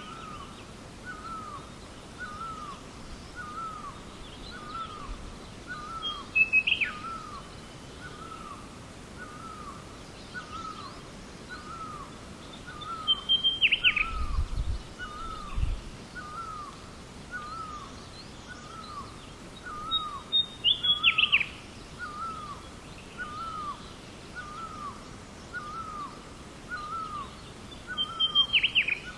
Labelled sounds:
Great Barbet (Psilopogon virens)